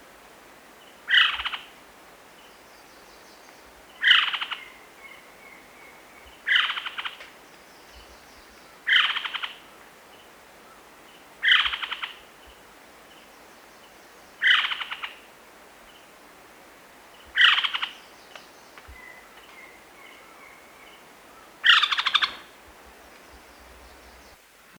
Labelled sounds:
Masked Trogon (Trogon personatus)
- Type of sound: call